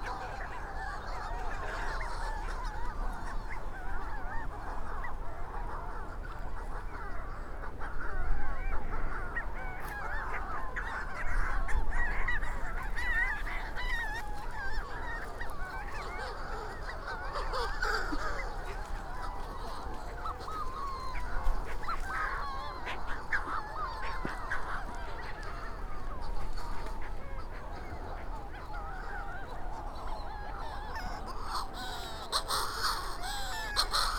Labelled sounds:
Manx Shearwater (Puffinus puffinus)